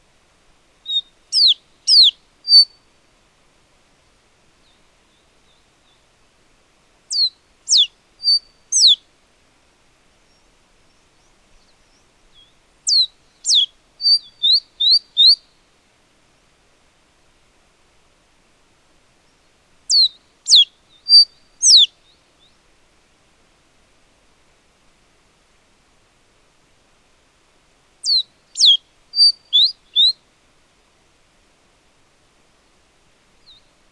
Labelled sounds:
White-rimmed Brushfinch (Atlapetes leucopis)
- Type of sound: song